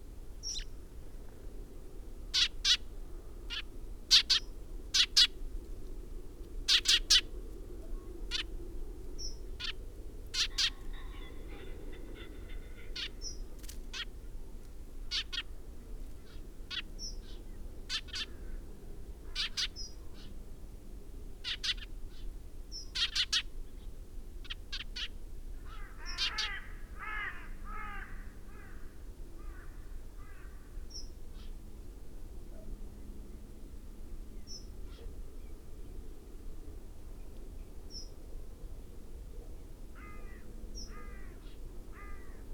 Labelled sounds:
Eurasian Tree Sparrow (Passer montanus)
- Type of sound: call